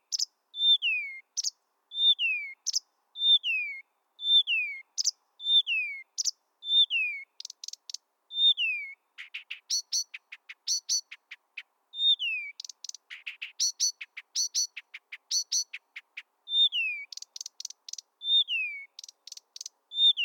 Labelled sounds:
Blyth's Reed Warbler (Acrocephalus dumetorum)
- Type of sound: song